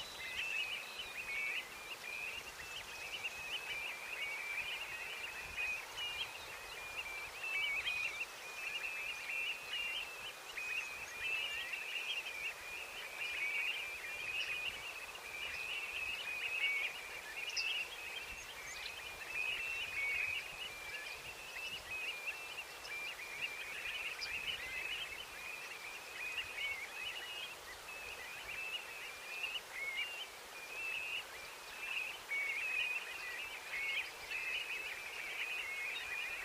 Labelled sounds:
Common Ringed Plover (Charadrius hiaticula)